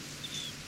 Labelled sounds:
Dunlin (Calidris alpina)
- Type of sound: nocturnal flight call
- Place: Aéroport Chambéry Savoie Mont Blanc (near La Motte-Servolex), Savoie, Auvergne-Rhône-Alpes, France
- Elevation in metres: 240
- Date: 2021-09-28 02:00
- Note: On my nocmig record this night